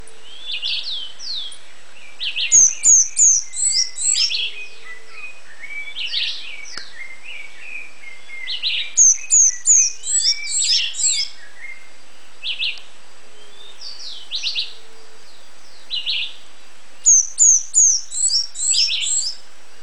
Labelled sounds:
Chestnut-headed Tanager (Thlypopsis pyrrhocoma)
- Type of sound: song
- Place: Sitio Tomio, Salete, Santa Catarina State, Brazil
- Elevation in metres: 460
- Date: 2010-12-23 09:05